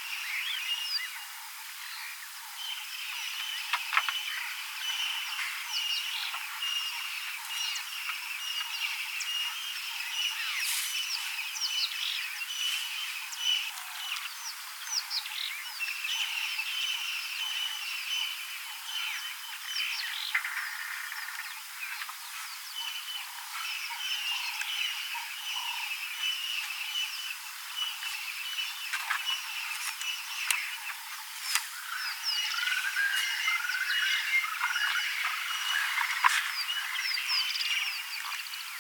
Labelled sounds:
Crested Francolin (Ortygornis sephaena)
- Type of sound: song